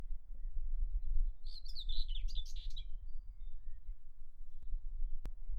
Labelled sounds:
Common Whitethroat (Curruca communis)
- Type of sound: song
- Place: West Malling, Kent, England, United Kingdom
- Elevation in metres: 60
- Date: 2020-05-08 16:22